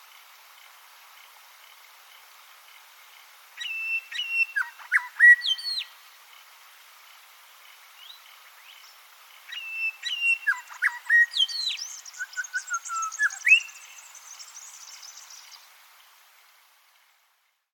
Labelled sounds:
Grey Shrikethrush (Colluricincla harmonica)
- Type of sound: song